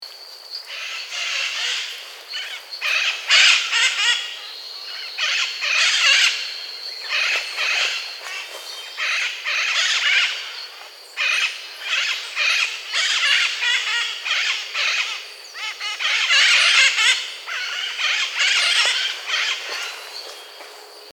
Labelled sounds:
Red-masked Parakeet (Psittacara erythrogenys)
- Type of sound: call
- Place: Buenaventura Reserve, El Oro, Ecuador
- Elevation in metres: 900
- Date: 2007-12-30 09:45